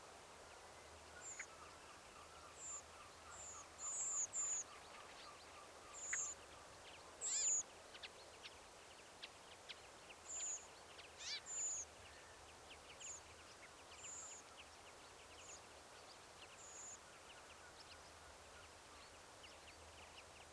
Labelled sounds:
Redwing (Turdus iliacus)
- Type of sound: flight call
- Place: Armorique Natural Regional Park (near Ouessant), Finistère, Bretagne, France
- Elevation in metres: 30
- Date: 2018-10-30 09:00